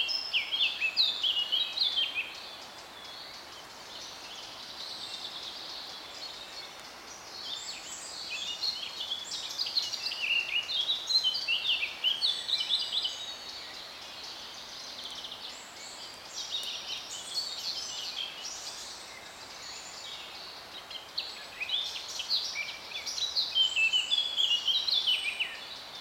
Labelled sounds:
Eurasian Blackcap (Sylvia atricapilla)
- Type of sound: song